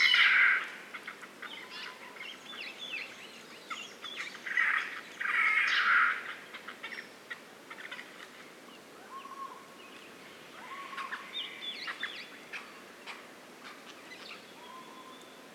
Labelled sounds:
White-browed Babbler (Pomatostomus superciliosus)
- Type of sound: call